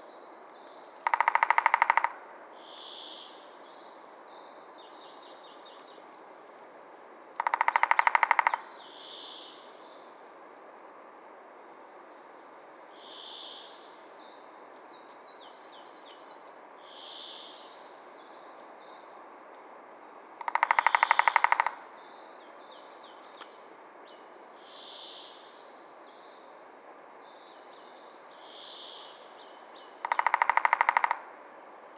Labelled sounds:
Eurasian Three-toed Woodpecker (Picoides tridactylus)
- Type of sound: drumming